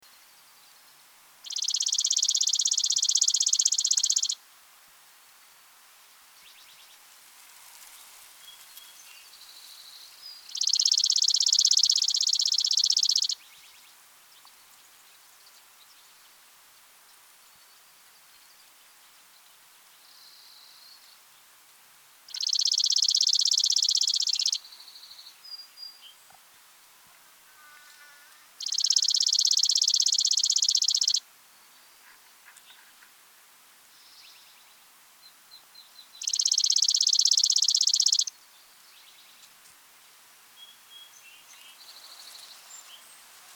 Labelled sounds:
Chipping Sparrow (Spizella passerina)
- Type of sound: song
- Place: Prisoner's Harbor, Santa Cruz Island, Santa Barbara Co., California, United States
- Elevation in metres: 0
- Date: 2015-05-04 10:45